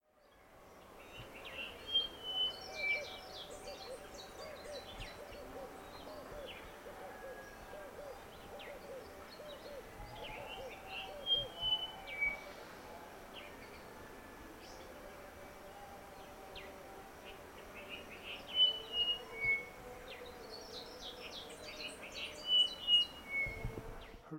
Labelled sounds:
Brown-throated Wattle-eye (Platysteira cyanea)
- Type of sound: song
- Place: Negash Lodge, Ethiopia
- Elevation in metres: 2000
- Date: 2019-04-04 07:00
- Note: Song from bird singing from understory of dense shrubby in lodge garden